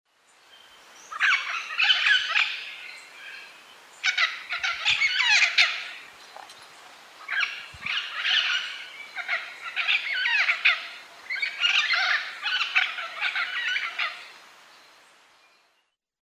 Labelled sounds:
Scaly-naped Amazon (Amazona mercenarius)
- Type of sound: flight call
- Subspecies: canipalliata
- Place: Napo: upper Cordillera de los Huacamayos, Ecuador
- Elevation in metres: 2250